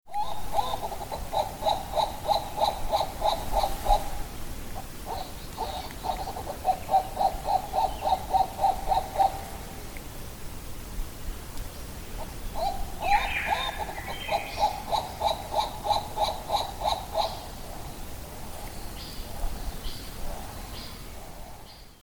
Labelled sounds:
White-cheeked Turaco (Menelikornis leucotis)
- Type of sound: call, song
- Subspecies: leucotis
- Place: Menagesha National Forest, Ethiopia
- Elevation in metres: 2600
- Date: 2010-12-18 9:45
- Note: Excited call, one bird responding in the distance